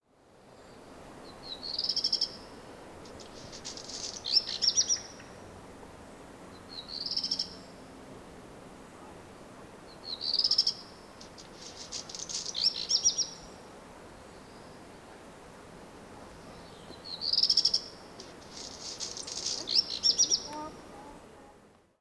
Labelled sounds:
Black Redstart (Phoenicurus ochruros)
- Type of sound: song
- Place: Iles du Frioul, Marseille, Bouches-du-Rhône, Provence-Alpes-Côte d'Azur, France
- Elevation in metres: 10
- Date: 2015-10-11 19:00